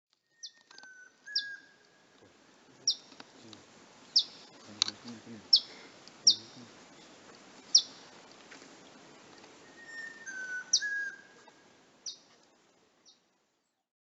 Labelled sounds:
Chestnut-crowned Antpitta (Grallaria ruficapilla)
- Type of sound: song
- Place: Guasca, Cundinamarca, Colombia
- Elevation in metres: 2900
- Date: 2016-03-22 09:00